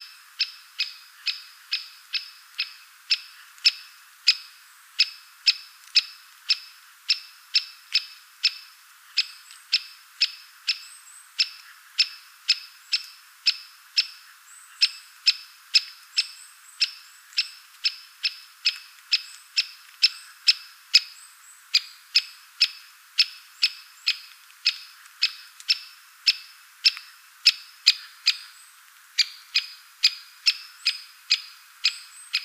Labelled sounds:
Great Spotted Woodpecker (Dendrocopos major)
- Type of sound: call
- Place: Augsburg, Siebentischwald, east Siebenbrunner Quellflur, Germany
- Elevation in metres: 500
- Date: 2014-10-30 10:30
- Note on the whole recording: in mixed forset